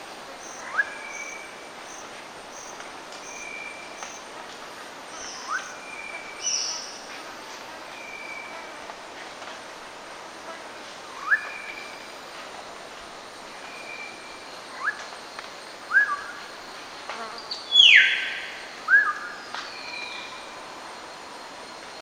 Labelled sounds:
Long-tailed Myna (Mino kreffti)
- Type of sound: call